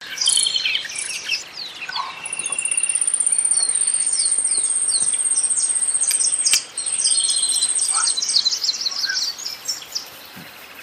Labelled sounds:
Gilded Sapphire (Hylocharis chrysura)
- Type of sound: song
- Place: Bagé, State of Rio Grande do Sul, Brazil
- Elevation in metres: 240
- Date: 2021-11-06 6:14